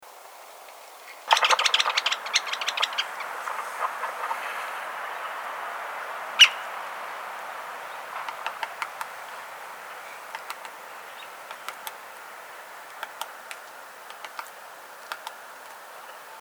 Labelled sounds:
American Three-toed Woodpecker (Picoides dorsalis)
- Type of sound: call
- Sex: male
- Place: Grand Mesa National Forest Visitor Center, Delta County, Colorado, United States
- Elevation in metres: 3100
- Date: 2015-04-22 10:32
- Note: Possibly two birds on this track since there was a pair